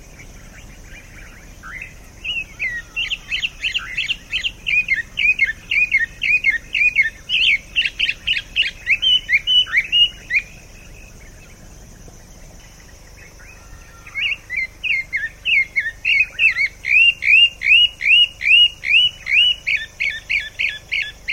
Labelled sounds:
African Thrush (Turdus pelios)
- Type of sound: song and alarm at the end
- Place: Uganda Paraa, Murchinson Falls National Park, NW Uganda, Uganda
- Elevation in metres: 800
- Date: 2011-07-14 18:30